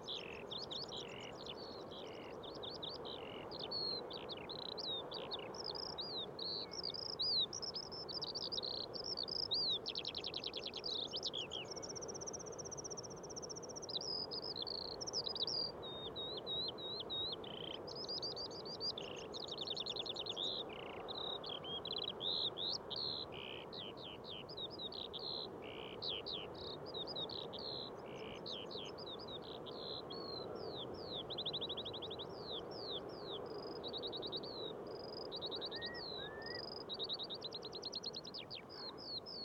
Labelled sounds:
Eurasian Skylark (Alauda arvensis)